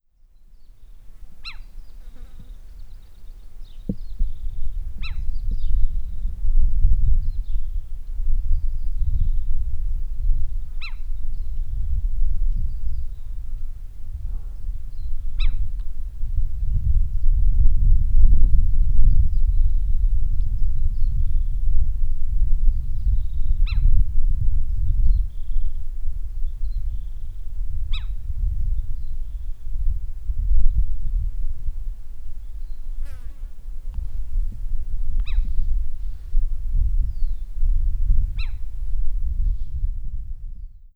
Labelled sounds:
Little Owl (Athene noctua)
- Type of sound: call
- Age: adult
- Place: Al Wajh, Tabuk Province, Saudi Arabia
- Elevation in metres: 60
- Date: 2023-05-05 08:00
- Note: One bird calling from steep slope above wadi; at least one other in area. Same bird as featured in XC804599. High pass filter at 1000Hz/12db applied and short section excised to remove camera clicking in background